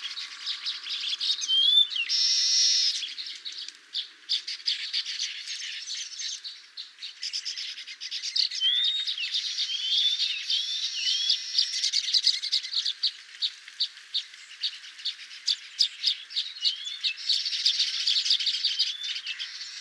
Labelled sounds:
Baya Weaver (Ploceus philippinus)
- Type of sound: song